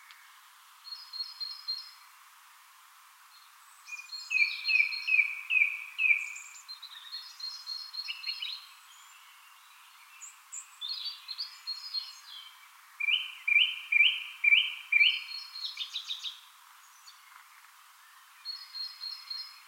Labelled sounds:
Song Thrush (Turdus philomelos)
- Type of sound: song